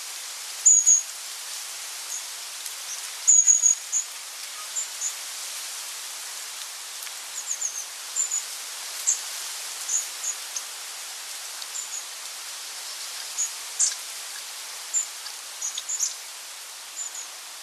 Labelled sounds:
Long-tailed Tit (Aegithalos caudatus)
- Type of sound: call
- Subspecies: europaeus
- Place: Tréméven, Côtes-d'Armor, Bretagne, France
- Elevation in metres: 60
- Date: 2020-06-26 16:00
- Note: A group of a few long-tailed tits